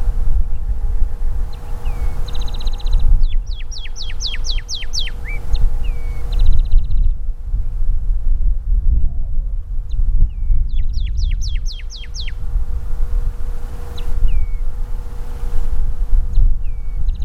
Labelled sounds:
Pyrrhuloxia (Cardinalis sinuatus)
- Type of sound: song